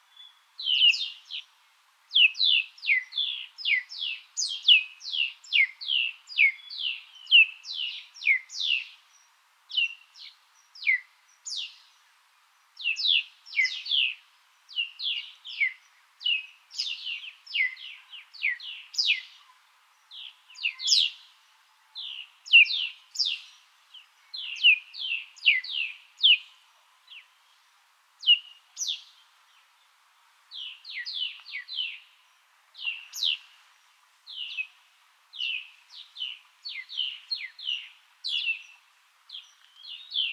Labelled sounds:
White-browed Laughingthrush (Pterorhinus sannio)
- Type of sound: call